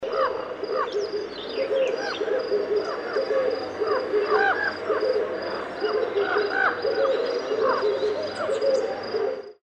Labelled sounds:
Fan-tailed Raven (Corvus rhipidurus)
- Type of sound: call
- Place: Lake Bishoftu, Ethiopia
- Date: 2015-12-19 6:30